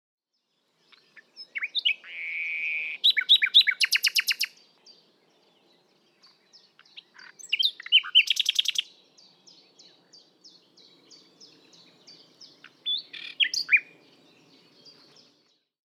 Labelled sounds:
Common Nightingale (Luscinia megarhynchos)
- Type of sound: song
- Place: Fingringhoe Wick Nature Discovery Park, Essex, England, United Kingdom
- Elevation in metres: 20
- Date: 2022-05-06 09:30